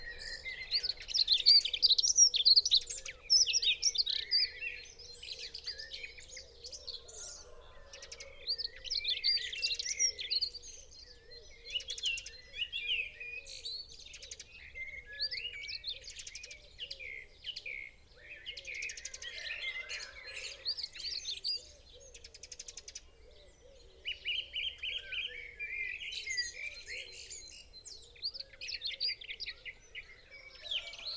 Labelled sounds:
Dunnock (Prunella modularis)
- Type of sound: song
- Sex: male
- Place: Ryedale District (near Helperthorpe), North Yorkshire, England, United Kingdom
- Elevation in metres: 80
- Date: 2013-05-22 04:59
- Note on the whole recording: Dunnock song ... not filtered ... parabolic